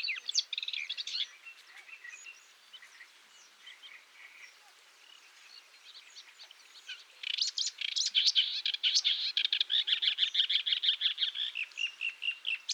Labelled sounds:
Paddyfield Warbler (Acrocephalus agricola)
- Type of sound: song